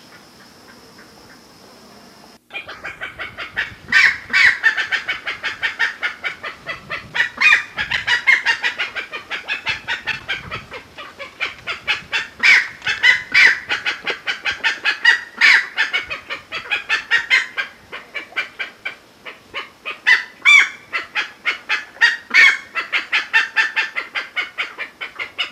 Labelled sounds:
Grey-cowled Wood Rail (Aramides cajaneus)
- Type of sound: alarm call, call
- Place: Rio Pixaim, Poconé, Mato Grosso, Brazil
- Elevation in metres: 110
- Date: 2007-07-09 12:50
- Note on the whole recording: DCB 581-3, natural and after play-back